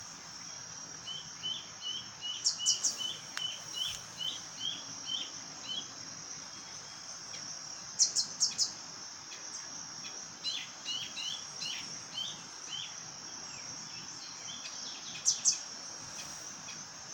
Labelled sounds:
Red-crowned Ant Tanager (Habia rubica)
- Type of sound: call
- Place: El Valle de Antón, Coclé Province, Panama
- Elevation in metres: 600
- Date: 2021-08-27 07:14
- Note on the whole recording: At least four types of calls are here in this unmodified recording: e.g., (1) nasal "wee" at 0:01 to 0:14 (with some sharp "chinks" mixed in), 0:23 to 0:27, 1:22; sharp "chink" at 0:28 to 0:55, 1:23, 2:57 to 3:39; (3) churr at 1:27, 1:57; and (4) very high "eee" at 1:40. In addition, some mixes of several calls together at 1:48 to 1:53, 2:07 to 2:10, 2:29 to 2:36, and 2:42 to 2:51 (with Clay-colored Thrush). Creek sounds are in the background